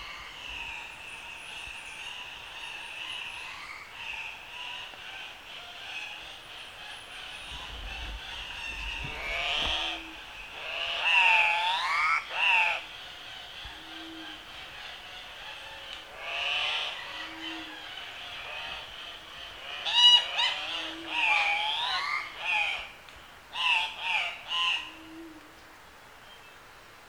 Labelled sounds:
Andean Cock-of-the-rock (Rupicola peruvianus)
- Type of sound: song